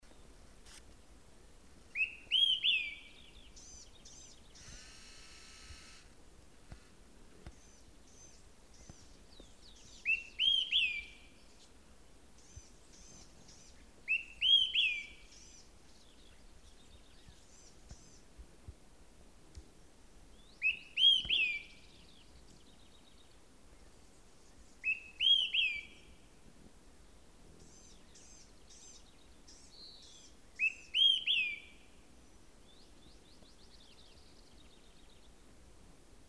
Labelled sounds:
Olive-sided Flycatcher (Contopus cooperi)
- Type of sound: song
- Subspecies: majorinus
- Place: La Corona Abajo, Sierra San Pedro Martir, Baja California, Mexico
- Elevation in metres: 2200
- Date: 2001-06-17